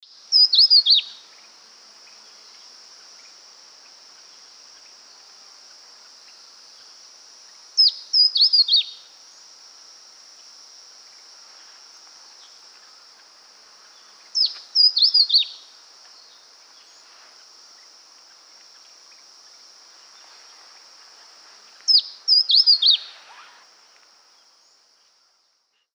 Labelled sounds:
Chestnut-headed Tesia (Cettia castaneocoronata)
- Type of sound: song
- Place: Mount Victoria, Myanmar
- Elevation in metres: 2800
- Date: 2013-04-14 16:30